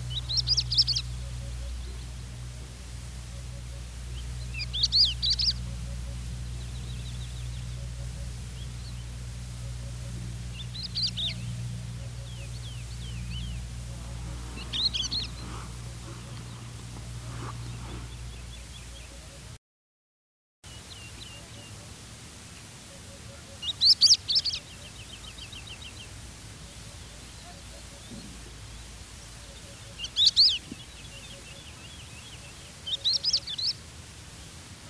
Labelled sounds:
Thekla's Lark (Galerida theklae)